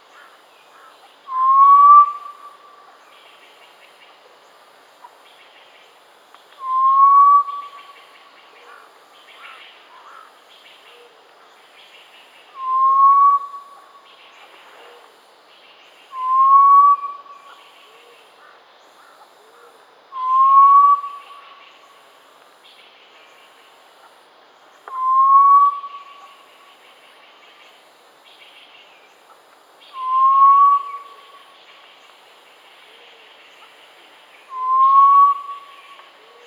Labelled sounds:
Hill Partridge (Arborophila torqueola)
- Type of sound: song